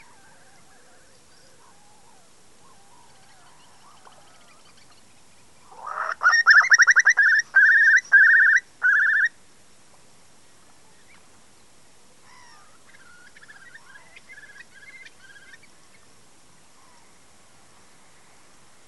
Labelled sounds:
Eurasian Curlew (Numenius arquata)
- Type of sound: nocturnal flight call, song
- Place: Ballycotton, County Cork, Ireland
- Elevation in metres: 0
- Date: 2022-08-27 02:00